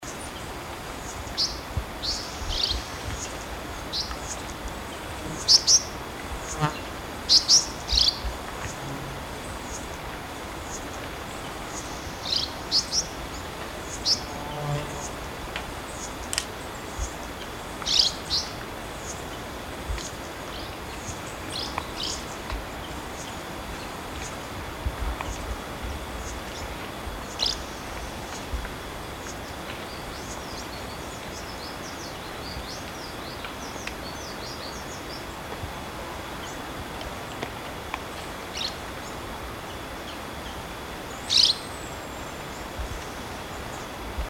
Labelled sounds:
Pale-footed Swallow (Orochelidon flavipes)
- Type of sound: flight call
- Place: Zamora-Chinchipe: camp on Ventanilla-Christopher Parson trail, Reserva Tapichalaca, Ecuador
- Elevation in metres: 2550
- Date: 2005-09-20 12:00